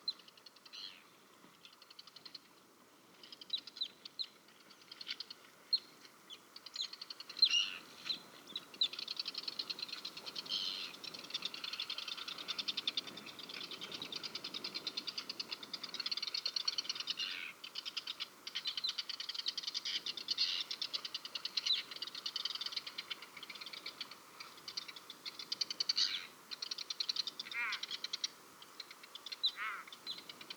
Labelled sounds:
Arctic Tern (Sterna paradisaea)
- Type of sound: call
- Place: Allaikhovsky District, Sakha Republic, Russian Federation
- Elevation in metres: 10
- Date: 2017-07-08 16:30